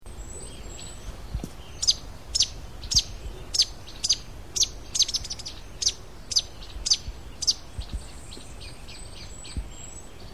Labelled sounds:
Common Bush Tanager (Chlorospingus flavopectus)
- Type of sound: song
- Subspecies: bolivianus
- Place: Chojña Khota, first lower camp; near Inquisivi, La Paz, Bolivia
- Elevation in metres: 3100
- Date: 1993-11-26 5:50